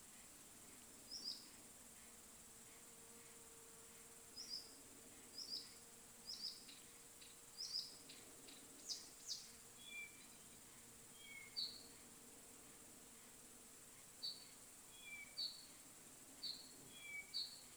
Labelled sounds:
Blyth's Reed Warbler (Acrocephalus dumetorum)
- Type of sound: song